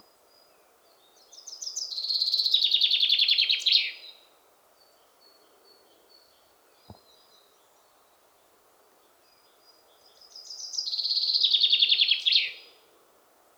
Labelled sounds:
Common Chaffinch (Fringilla coelebs)
- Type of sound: song
- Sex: male
- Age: adult
- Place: Quiroga (near Moreda), Lugo, Galicia, Spain
- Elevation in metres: 950
- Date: 2024-04-07 09:00